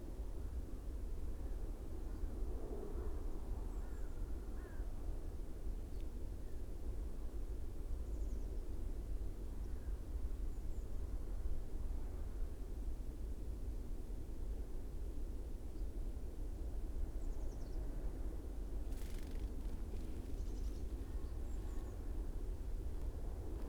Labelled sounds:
Great Tit (Parus major)
- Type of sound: song